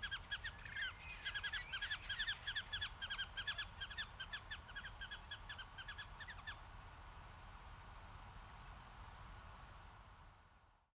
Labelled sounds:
Horned Grebe (Podiceps auritus)